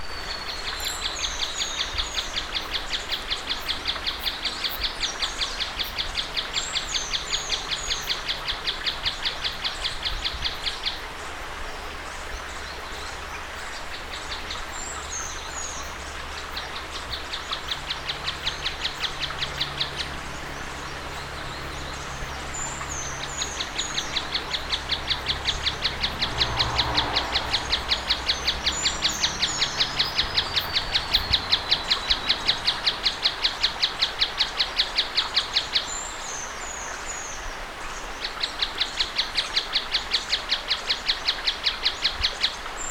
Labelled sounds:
Mouse-colored Tapaculo (Scytalopus speluncae)
- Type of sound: song
- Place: Campos do Jordão, São Paulo, Brazil
- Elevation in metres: 1400
- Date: 2016-12-31 07:00